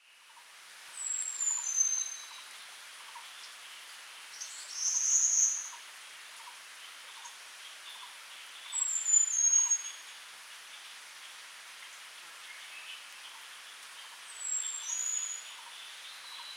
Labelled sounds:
Small Niltava (Niltava macgrigoriae)
- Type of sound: song
- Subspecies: macgrigoriae
- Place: Nam Kat Yorla Pa (waterfall road), Oudomxay, Laos
- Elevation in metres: 950
- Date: 2024-03-31 09:45